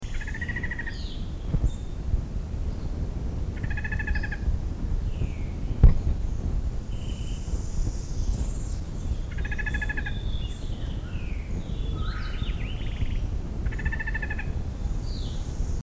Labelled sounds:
Henna-hooded Foliage-gleaner (Clibanornis erythrocephalus)
- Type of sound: song
- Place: Jorupe reserve, east of Macará, Loja, Ecuador
- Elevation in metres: 500
- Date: 2005-04-15 13:00